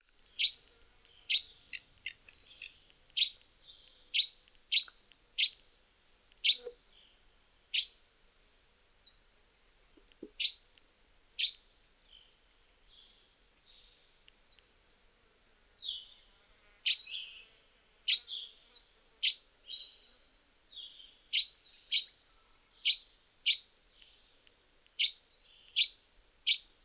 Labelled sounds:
Plain Leaf Warbler (Phylloscopus neglectus)
- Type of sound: call
- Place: Al Batinah South Governorate, Oman
- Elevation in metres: 380
- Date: 2018-11-08 08:15